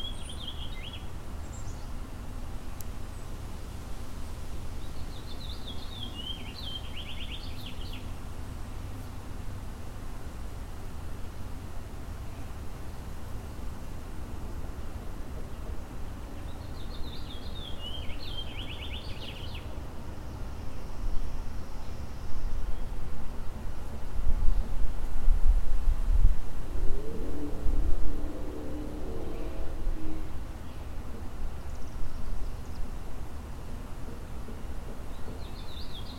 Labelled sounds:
House Finch (Haemorhous mexicanus)
- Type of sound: song